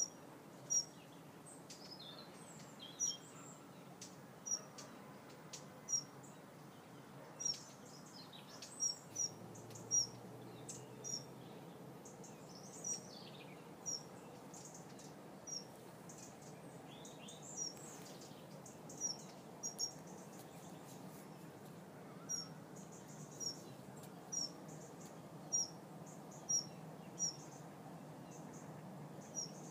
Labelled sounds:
Dunnock (Prunella modularis)
- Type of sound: call